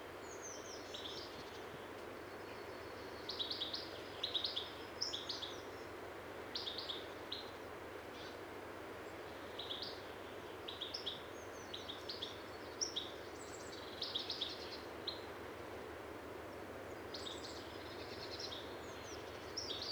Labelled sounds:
European Goldfinch (Carduelis carduelis)
- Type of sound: call